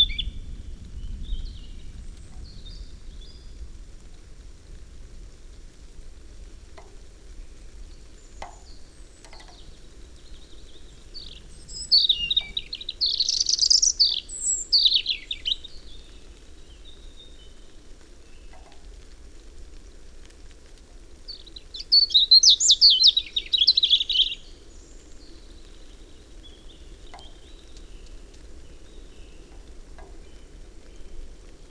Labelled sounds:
European Robin (Erithacus rubecula)
- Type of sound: song